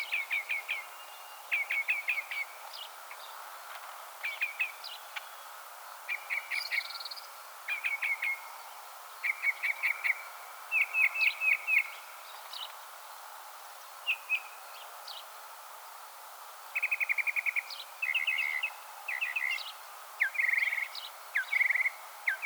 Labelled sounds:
Northern Mockingbird (Mimus polyglottos)
- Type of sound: song
- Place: Privanzas Los Mochis Ahome, Sinaloa, Mexico
- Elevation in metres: 10
- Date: 2019-08-05 07:30